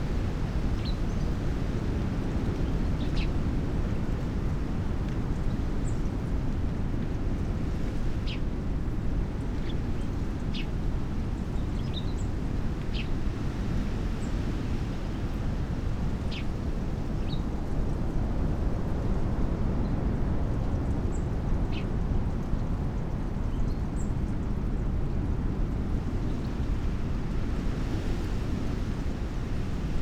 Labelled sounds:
Eurasian Tree Sparrow (Passer montanus)